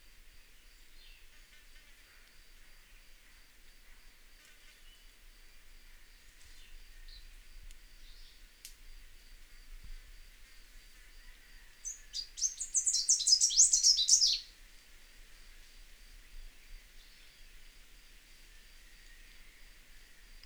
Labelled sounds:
Chestnut-capped Warbler (Basileuterus delattrii)
- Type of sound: song